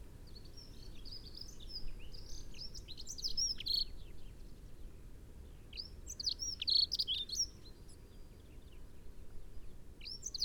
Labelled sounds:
Dunnock (Prunella modularis)
- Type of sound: song
- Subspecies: occidentalis
- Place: Ryedale District, (near Helperthorpe), North Yorkshire, England, United Kingdom
- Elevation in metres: 90
- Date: 2019-03-09 06:45
- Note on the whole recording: Dunnock song ... not filtered ... parabolic ... background noise ... bird drops into sub song part way through